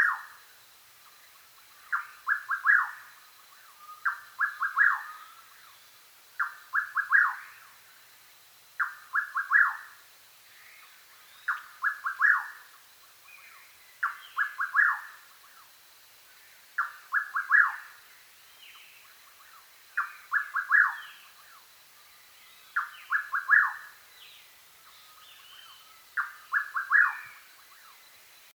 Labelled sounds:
Rufous Nightjar (Antrostomus rufus)
- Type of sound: song